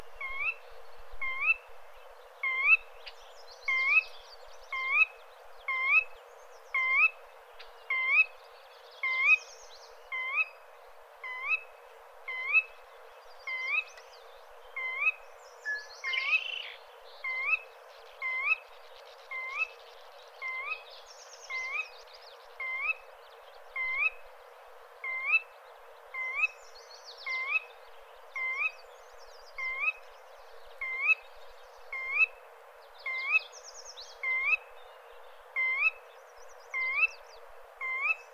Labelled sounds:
Sora (Porzana carolina)
- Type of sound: call
- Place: Pacific Creek, Grand Teton NP, Wyoming, United States
- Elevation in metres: 2077
- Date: 2008-06-26 19:38